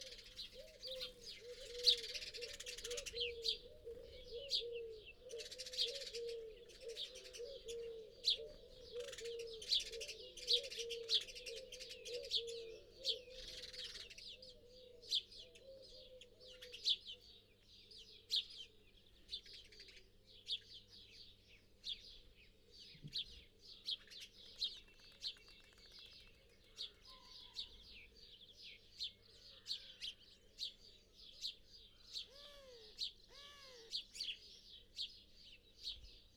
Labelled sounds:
House Sparrow (Passer domesticus)
- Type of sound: call
- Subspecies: domesticus
- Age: adult
- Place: Ryedale District (near Helperthorpe), North Yorkshire, England, United Kingdom
- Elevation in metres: 80
- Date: 2020-06-01 06:16
- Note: House sparrow call ... dpa 4060s in parabolic to MixPre3 ... not edited ... background noise